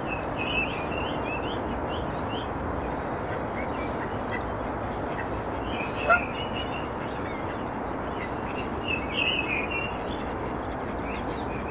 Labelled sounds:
Canada Goose (Branta canadensis)
- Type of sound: call